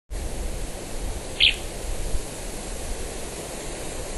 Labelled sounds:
Olivaceous Elaenia (Elaenia mesoleuca)
- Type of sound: song
- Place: Alrededores Paso Centurión, Cerro Largo, Uruguay
- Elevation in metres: 70
- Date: 2015-11-01 07:00